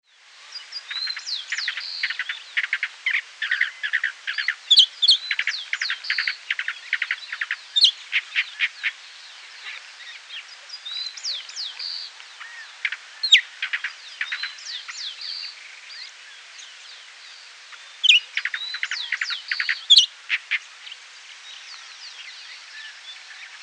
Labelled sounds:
Chilean Mockingbird (Mimus thenca)
- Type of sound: song
- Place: Parque Mahuida, Region Metropolitana, Chile
- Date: 2006-09-24